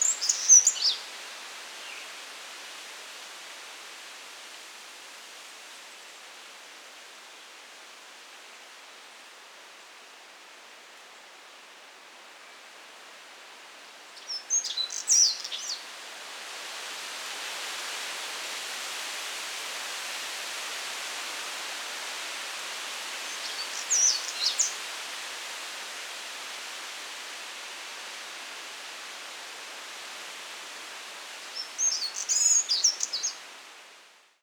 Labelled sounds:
Reunion Stonechat (Saxicola tectes)
- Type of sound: song